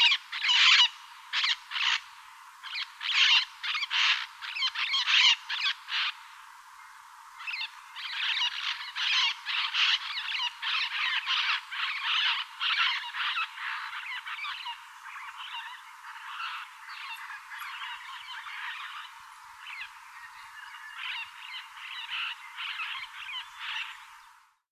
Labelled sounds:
Plum-crowned Parrot (Pionus tumultuosus)
- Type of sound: flight call